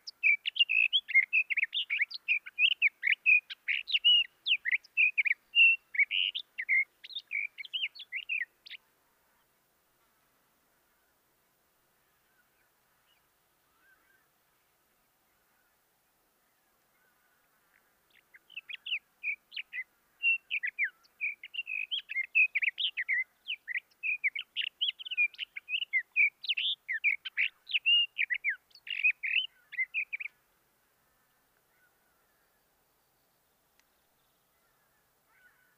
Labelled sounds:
Sage Thrasher (Oreoscoptes montanus)
- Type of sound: song